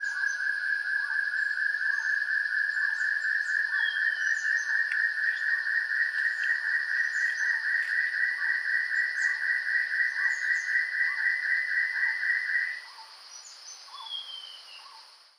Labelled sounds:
Rufous-throated Partridge (Arborophila rufogularis)
- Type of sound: song
- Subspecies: euroa
- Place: Phou Sam Soum, Xiangkhouang, Laos
- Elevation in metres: 2200
- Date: 2023-04-23 13:45
- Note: Start of song not recorded